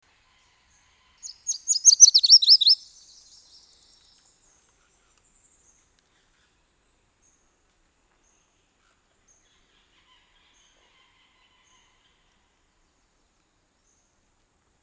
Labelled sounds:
Olive-capped Warbler (Setophaga pityophila)
- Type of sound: song
- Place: The Y, South Abaco, Bahamas
- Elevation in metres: 10
- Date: 2016-05-19 09:10